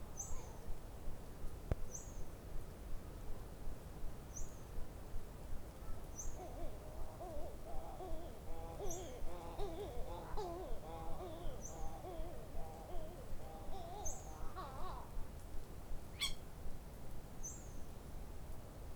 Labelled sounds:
Chatham Snipe (Coenocorypha pusilla)